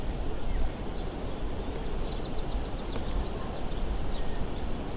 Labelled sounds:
Eurasian Wren (Troglodytes troglodytes)
- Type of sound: call
- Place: Nieuwvliet, Sluis, Zeeland, Netherlands
- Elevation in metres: 0
- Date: 2022-06-04 06:42